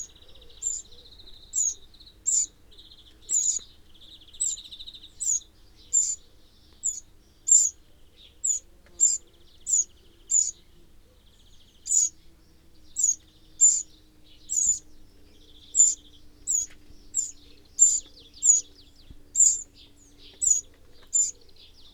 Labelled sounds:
Eurasian Wren (Troglodytes troglodytes)
- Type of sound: begging call, call
- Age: juvenile
- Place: Ryedale District (near Helperthorpe), North Yorkshire, England, United Kingdom
- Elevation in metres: 80
- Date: 2014-07-20 08:22
- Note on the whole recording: Wren fledgling calls ... just left nest ... not filtered ... parabolic